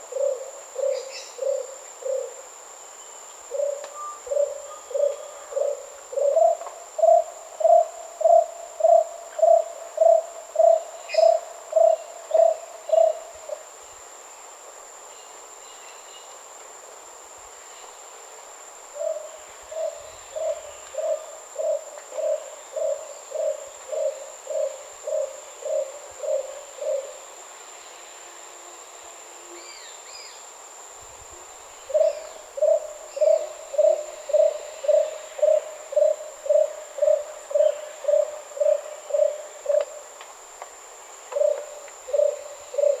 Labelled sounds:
Scarlet-crowned Barbet (Capito aurovirens)